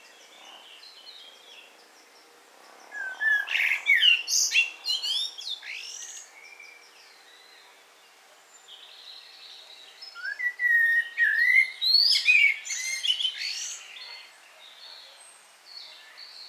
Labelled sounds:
Common Blackbird (Turdus merula)
- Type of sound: song